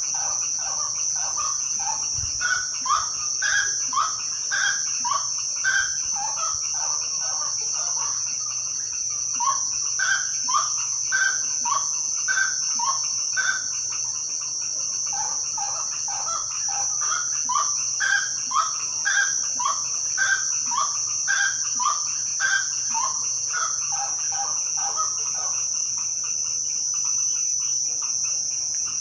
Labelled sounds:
Grey-cowled Wood Rail (Aramides cajaneus)
- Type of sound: song